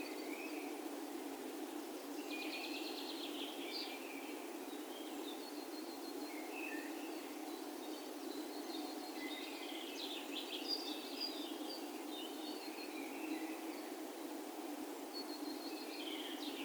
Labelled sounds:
European Robin (Erithacus rubecula)
- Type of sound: song